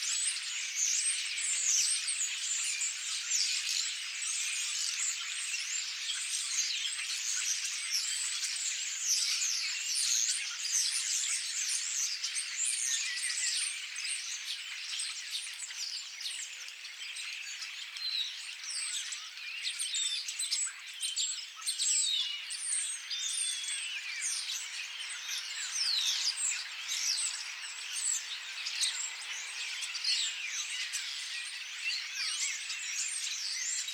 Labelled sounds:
Common Starling (Sturnus vulgaris)